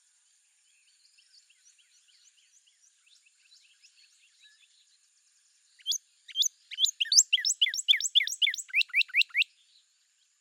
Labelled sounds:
Northern Cardinal (Cardinalis cardinalis)
- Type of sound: song